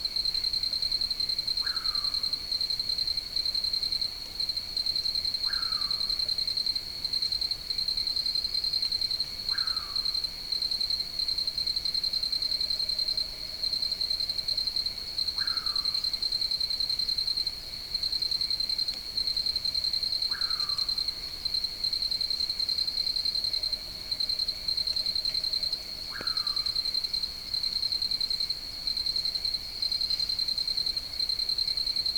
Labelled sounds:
Ocellated Poorwill (Nyctiphrynus ocellatus)
- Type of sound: song